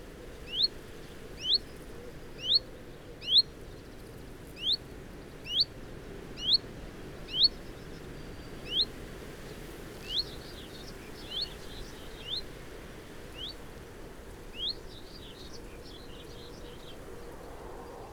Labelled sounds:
Willow Warbler (Phylloscopus trochilus)